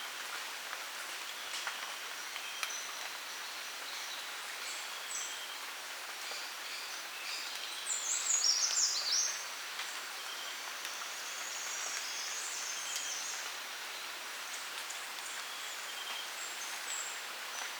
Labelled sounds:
Choco Vireo (Vireo masteri)
- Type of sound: song